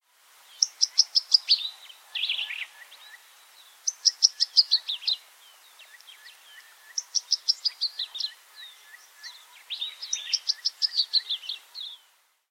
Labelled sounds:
Ashy Flycatcher (Muscicapa caerulescens)
- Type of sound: song
- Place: Kowie River valley, Bathurst District, Eastern Cape, South Africa
- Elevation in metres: 110
- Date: 2018-10-06 06:51
- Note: Two birds present, one singing from valley bush near a clearing